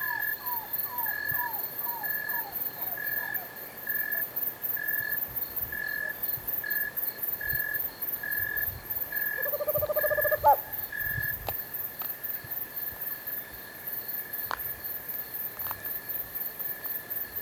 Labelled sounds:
Tropical Screech Owl (Megascops choliba)